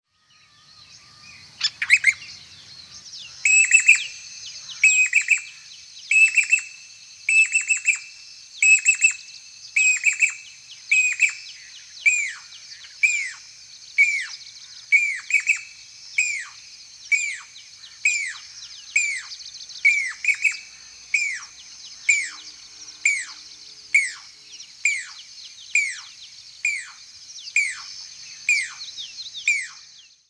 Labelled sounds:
Jacobin Cuckoo (Clamator jacobinus)
- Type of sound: song
- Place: Margalla, Pakistan
- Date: 1996-07-21